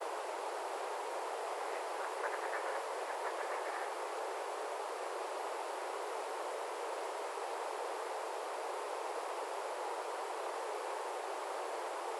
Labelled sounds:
Eurasian Jay (Garrulus glandarius)
- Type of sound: call
- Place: Siebentischwald, Augsburg, Bavarian Swabia, Bavaria, Germany
- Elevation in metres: 500
- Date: 2015-02-16 20:30
- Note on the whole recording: "part of spring call?!" - - in mixed forest -- sound was trapped -- {this similar sound I have heard by typical "spring-sound" from 'flock of Garrulus glandarius' (XC171715)} -- same bird as XC214860,XC214874